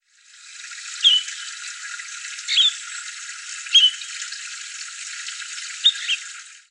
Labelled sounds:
Purple Finch (Haemorhous purpureus)
- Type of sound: call
- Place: Halifax (near Jeddore Oyster Ponds), Halifax Regional Municipality, Nova Scotia, Canada
- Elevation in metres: 10
- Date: 2006-05-14 11:00